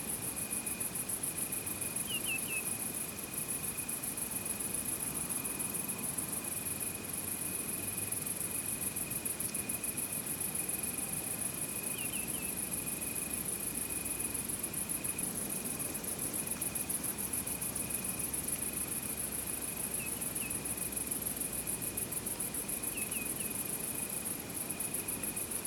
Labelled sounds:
Common Greenshank (Tringa nebularia)
- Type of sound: nocturnal flight call
- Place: Carolles, Manche, Normandie, France
- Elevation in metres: 60
- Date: 2021-09-15 23:00